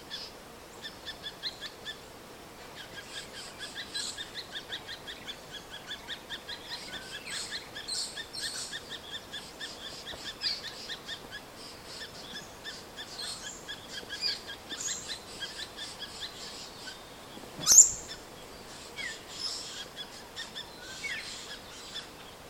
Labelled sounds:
Scaly-breasted Lorikeet (Trichoglossus chlorolepidotus)